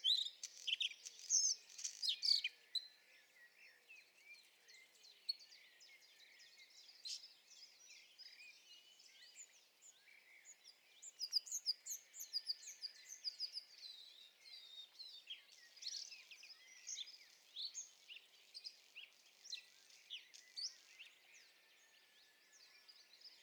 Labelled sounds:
Bluethroat (Luscinia svecica)
- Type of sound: song